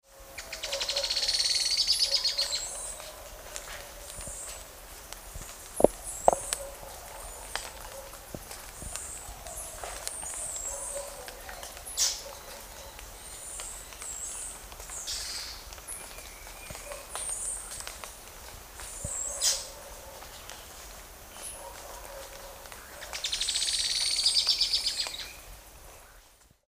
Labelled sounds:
Greenish Tyrannulet (Phyllomyias virescens)
- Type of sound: song
- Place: São José dos Pinhais, São José dos Pinhais, Paraná, Brazil
- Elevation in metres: 900
- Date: 2015-03-09 08:00